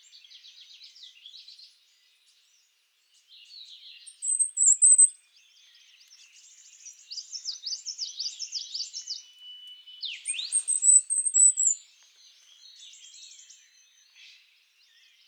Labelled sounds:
Chestnut-crowned Warbler (Phylloscopus castaniceps)
- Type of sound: song